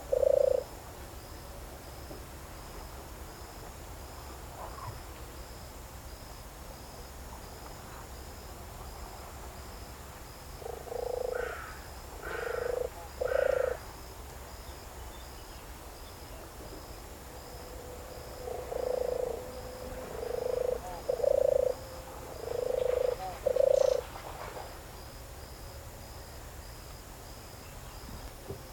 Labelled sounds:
European Turtle Dove (Streptopelia turtur)
- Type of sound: song